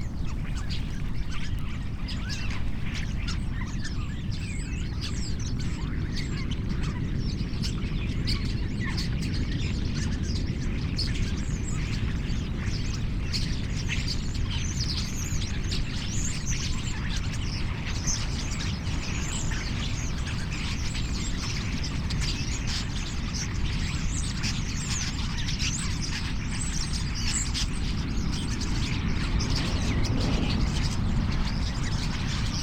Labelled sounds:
Common Starling (Sturnus vulgaris)